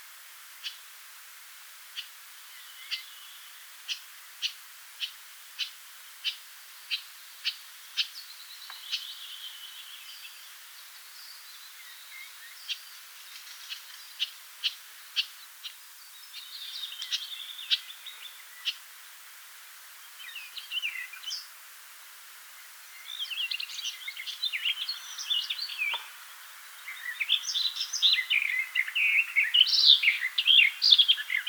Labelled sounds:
Garden Warbler (Sylvia borin)